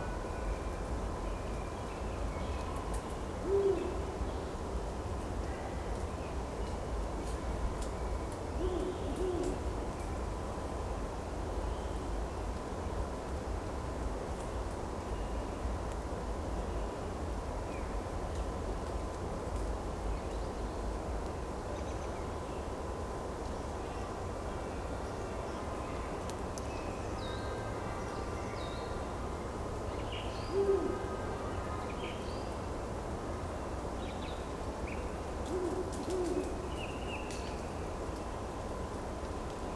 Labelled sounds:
Ural Owl (Strix uralensis)